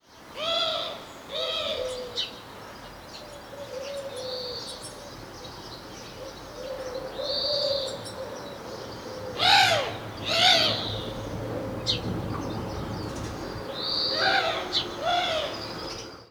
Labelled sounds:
Eurasian Collared Dove (Streptopelia decaocto)
- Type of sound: flight call
- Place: Santa Maria, Mato Santo Espírito(near Tavira), Tavira, Faro, Portugal
- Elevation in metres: 30
- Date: 2020-03-12 07:43